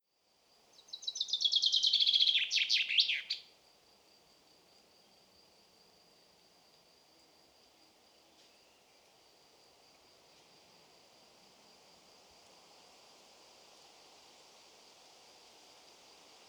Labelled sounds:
Common Chaffinch (Fringilla coelebs)
- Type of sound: song
- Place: Marnaves, Tarn, Occitanie, France
- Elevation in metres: 380
- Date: 2021-05-02 12:15